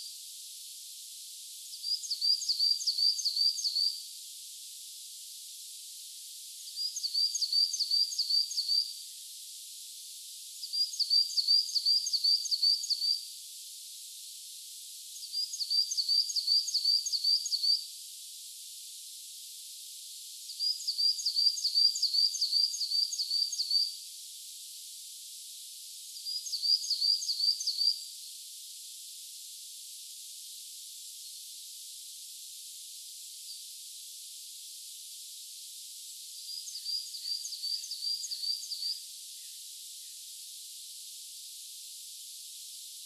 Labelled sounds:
Coal Tit (Periparus ater)
- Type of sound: song